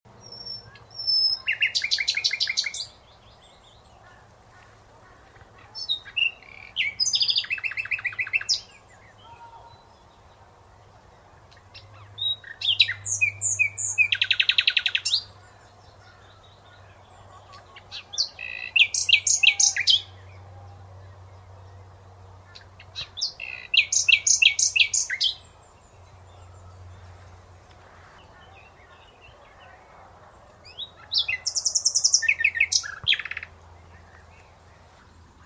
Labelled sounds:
Common Nightingale (Luscinia megarhynchos)
- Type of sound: song
- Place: Handschuhsheimer Feld, (near Heidelberg), Baden-Württemberg, Germany
- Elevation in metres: 110
- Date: 2019-05-22 18:54
- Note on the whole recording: Sport sounds